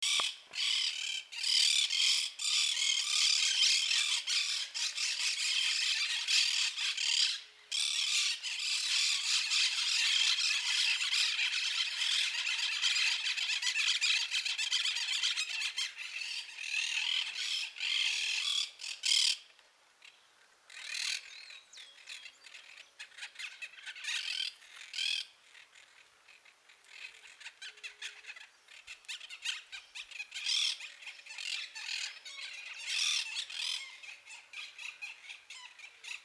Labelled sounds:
Monk Parakeet (Myiopsitta monachus)
- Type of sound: call
- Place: Anta, Salta, Argentina
- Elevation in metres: 360
- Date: 2017-09-18 10:00
- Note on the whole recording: Recording begins with arrival of two Monk Parakeets at their nest, 15 meters away and 12 meters above ground, in thorny tree. Group of 7 to 8 Parakeets arrive after about 5 seconds and all greet each other. All fly away at the end of recording